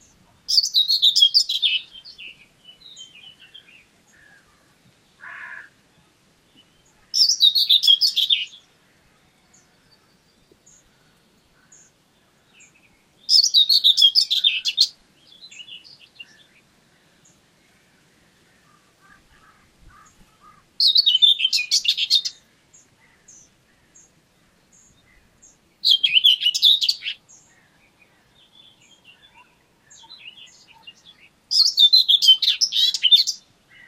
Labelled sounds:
Common Whitethroat (Curruca communis)
- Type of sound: song